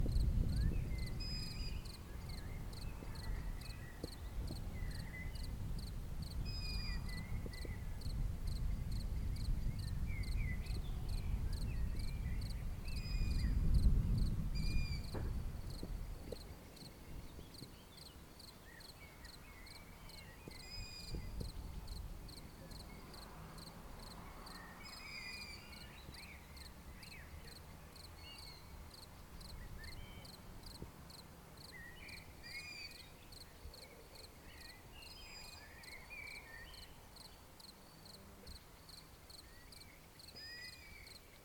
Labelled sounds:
Long-eared Owl (Asio otus)
- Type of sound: begging call
- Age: juvenile
- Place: Arrondissement de Cholet (near Beaupréau-en-Mauges), Maine-et-Loire, Pays de la Loire, France
- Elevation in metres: 100
- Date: 2022-06-07 21:52